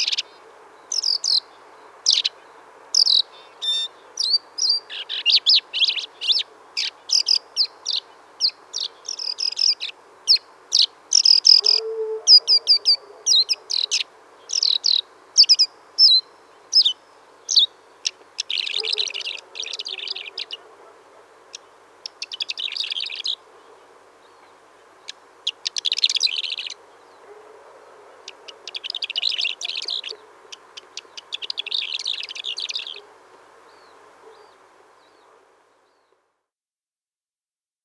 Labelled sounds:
Mediterranean Short-toed Lark (Alaudala rufescens)